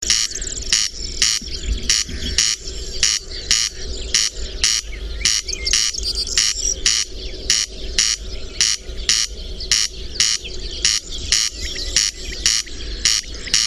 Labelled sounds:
Corn Crake (Crex crex)
- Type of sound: song
- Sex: male
- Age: adult
- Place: Arrondissement de Chalon-sur-Saône (near Saint-Maurice-en-Rivière), Saône-et-Loire, Bourgogne-Franche-Comté, France
- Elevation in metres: 170
- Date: 2021-06-18 05:30